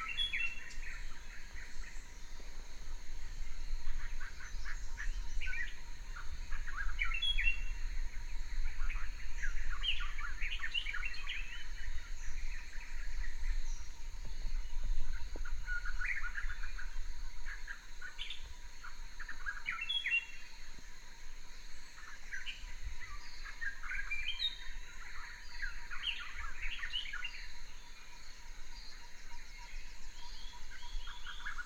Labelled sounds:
Little Greenbul (Eurillas virens)
- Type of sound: song